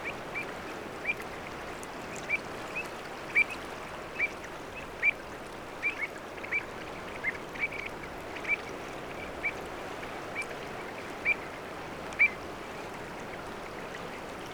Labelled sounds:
Pied Avocet (Recurvirostra avosetta)
- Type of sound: call